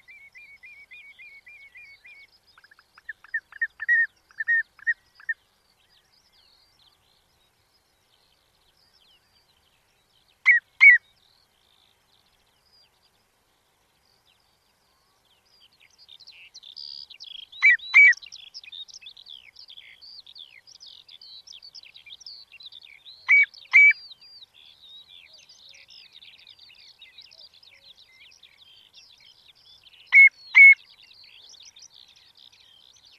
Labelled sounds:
Common Redshank (Tringa totanus)